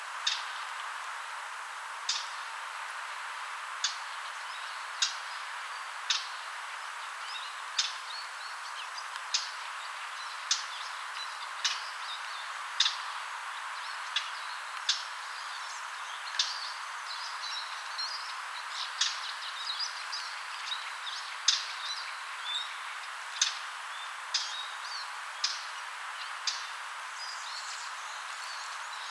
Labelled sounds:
Radde's Warbler (Phylloscopus schwarzi)
- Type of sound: call
- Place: Baikal Ringing Station, Tankhoy, Irkutsk, Russian Federation
- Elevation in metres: 440
- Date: 2018-05-19 17:51
- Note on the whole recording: Volume increase and high pass using Audacity. First a series of Radd's warbler call and then later what might be a lesser whitethroat